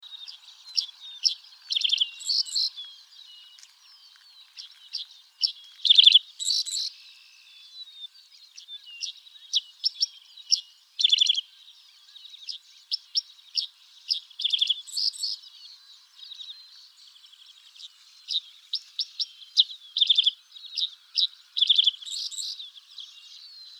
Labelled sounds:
Dickcissel (Spiza americana)
- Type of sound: dawn song, song
- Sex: male
- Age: adult
- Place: Tallgrass Prairie National Preserve, Chase County, Kansas, United States
- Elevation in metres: 380
- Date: 2023-05-24 05:37
- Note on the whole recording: dawn chorus of Dickcissels from the prairie (good chorus, not good for individual songsters); interval shortened at 1:51